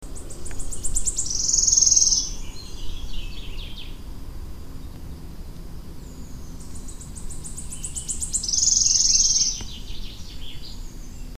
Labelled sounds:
Wood Warbler (Phylloscopus sibilatrix)
- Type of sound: song
- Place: F65 - AGOS-VIDALOS, Ayzi, France
- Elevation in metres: 1000
- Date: 2010-06-16